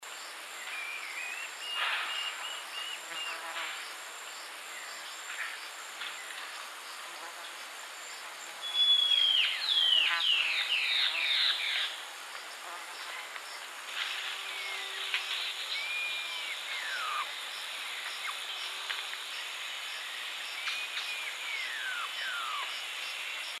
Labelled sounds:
Bare-eyed Antbird (Rhegmatorhina gymnops)
- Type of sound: call, song
- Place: Rio Cristalino, Alta Floresta, Mato Grosso, Brazil
- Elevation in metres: 260
- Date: 2008-08-28 17:03
- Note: DCB 639-6e